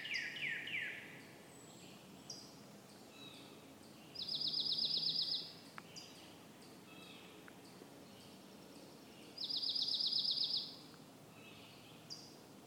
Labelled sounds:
Dark-eyed Junco (Junco hyemalis)
- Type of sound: song